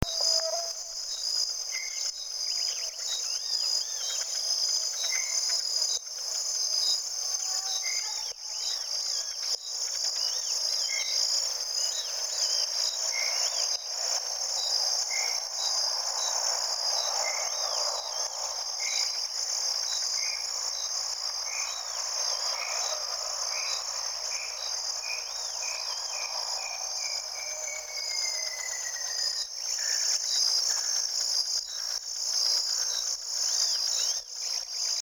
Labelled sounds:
Small-billed Tinamou (Crypturellus parvirostris)
- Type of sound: song
- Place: Brazil Alto Alegre do Pindaré, Maranhao, Brazil
- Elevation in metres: 20
- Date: 2011-07-08 10:00